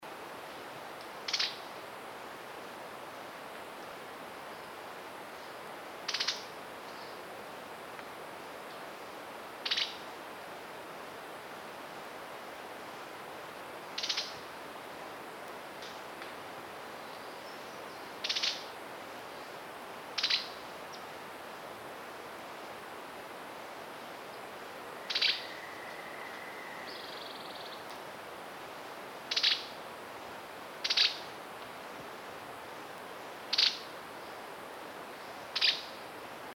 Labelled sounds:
Black-capped Foliage-gleaner (Philydor atricapillus)
- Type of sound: call
- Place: Serra da Cantareira, Guarulhos, São Paulo, Brazil
- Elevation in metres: 1000
- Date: 1994-07-17 10:50
- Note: DCB 046-31